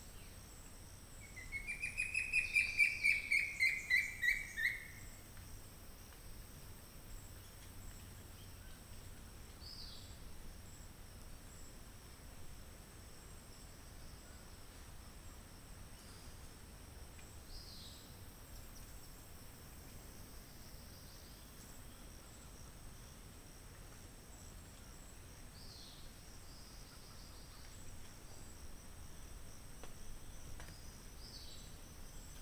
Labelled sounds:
Cocoa Woodcreeper (Xiphorhynchus susurrans)
- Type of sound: song
- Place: Pipeline Road, Soberania National Park, Panama
- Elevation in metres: 70
- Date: 2017-03-23 10:08
- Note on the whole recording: Singing as it perched on the trunk of a tree